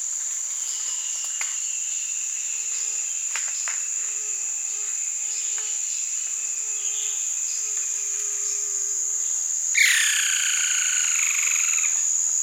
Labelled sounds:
Zimmer's Woodcreeper (Dendroplex kienerii)
- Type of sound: song